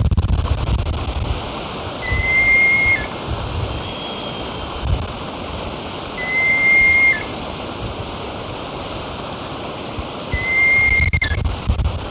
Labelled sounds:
Bicolored Antpitta (Grallaria rufocinerea)
- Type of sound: song